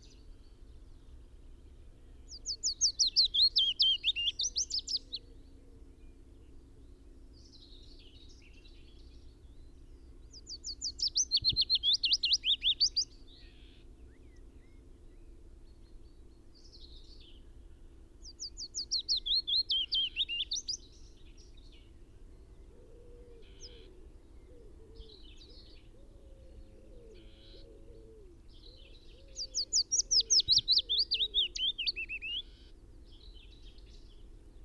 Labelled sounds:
Willow Warbler (Phylloscopus trochilus)
- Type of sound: song